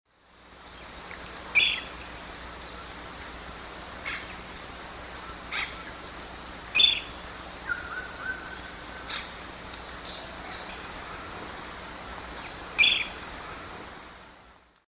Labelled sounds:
Short-crested Flycatcher (Myiarchus ferox)
- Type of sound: call, song
- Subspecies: ferox
- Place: Sucumbíos: 'La Selva Jungle Lodge', n bank Río Napo, Ecuador
- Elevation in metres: 220